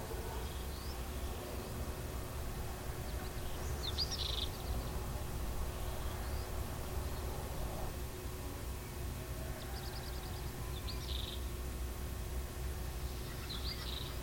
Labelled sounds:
Black Redstart (Phoenicurus ochruros)
- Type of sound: song